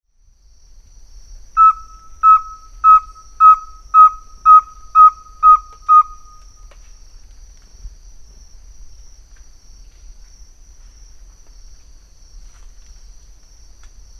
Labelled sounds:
Rusty-belted Tapaculo (Liosceles thoracicus)
- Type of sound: song
- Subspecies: thoracicus
- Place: Pantiacolla Lodge, Manu, Madre de Dios, Peru
- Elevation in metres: 450
- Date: 2009-06-26 13:55